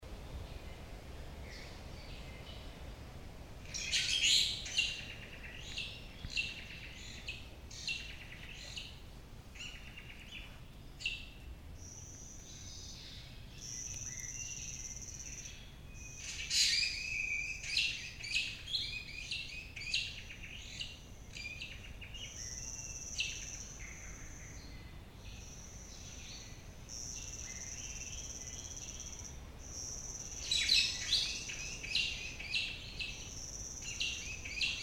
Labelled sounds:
Tooth-billed Bowerbird (Scenopoeetes dentirostris)
- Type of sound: song
- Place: Wongabel, Tablelands Regional, Queensland, Australia
- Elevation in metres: 800
- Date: 2010-10-06 10:30